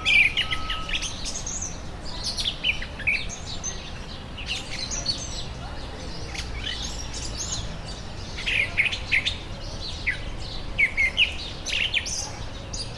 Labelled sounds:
Song Thrush (Turdus philomelos)
- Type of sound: song